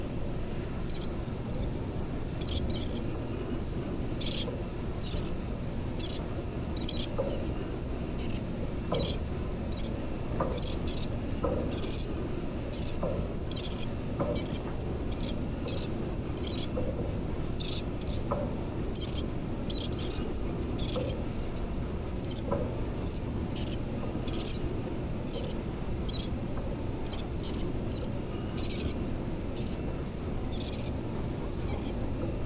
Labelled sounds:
Grey Partridge (Perdix perdix)
- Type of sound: call
- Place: Ethridge, Toole County, Montana, United States
- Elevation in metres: 1100
- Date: 2017-01-05 10:57
- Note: Recording amplified. Call notes between birds that were separated from main group and main group. Six total individuals